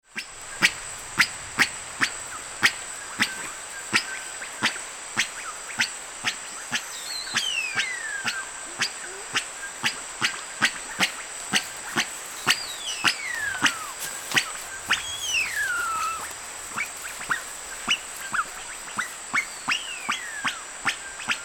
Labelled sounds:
Black Curassow (Crax alector)
- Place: Canopy Walkway, Iwokrama Reserve, Guyana
- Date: 2010-11-16
- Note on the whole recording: 4 very tame birds, together under the rain